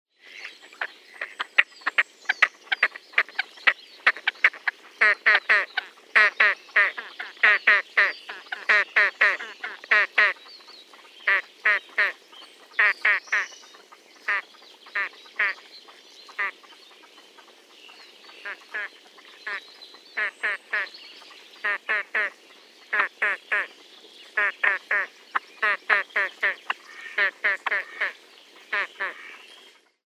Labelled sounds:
Great Crested Grebe (Podiceps cristatus)
- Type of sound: call, song
- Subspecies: cristatus
- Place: Serwy Lake, Gmina Płaska, Powiat augustowski, Podlaskie, Poland
- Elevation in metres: 120
- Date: 2018-04-07 18:00